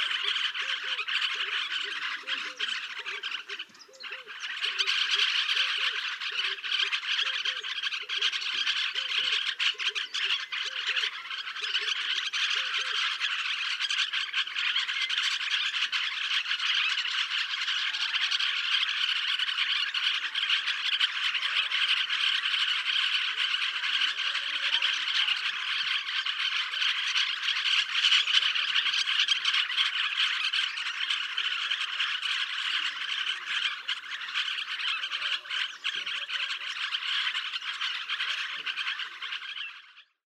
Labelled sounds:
Slender-billed Starling (Onychognathus tenuirostris)
- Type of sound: call